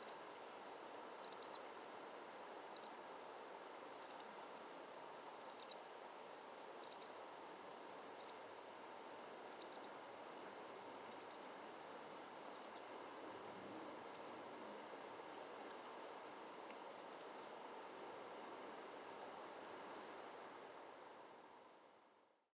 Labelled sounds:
White Wagtail (Motacilla alba)